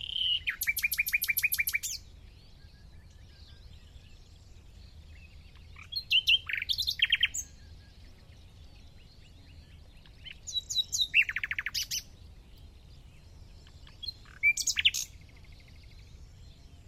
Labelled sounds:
Common Nightingale (Luscinia megarhynchos)
- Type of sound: song